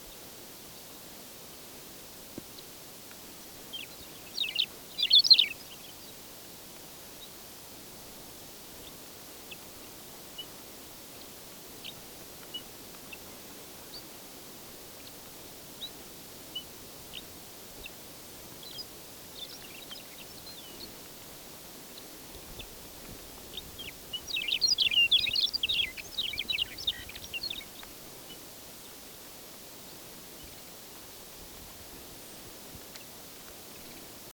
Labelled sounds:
Thick-billed Longspur (Rhynchophanes mccownii)